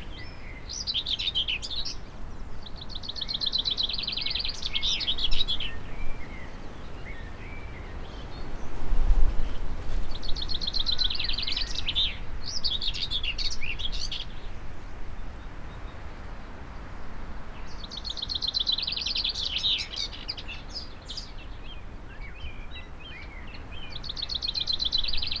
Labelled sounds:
Common Blackbird (Turdus merula)